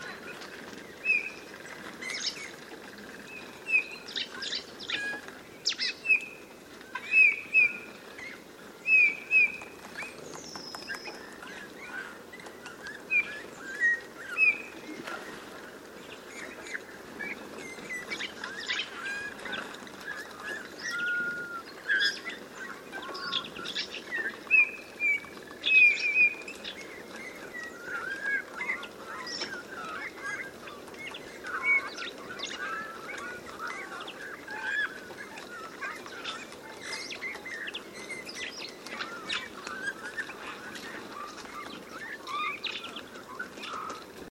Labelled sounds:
Eurasian Bullfinch (Pyrrhula pyrrhula)
- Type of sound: song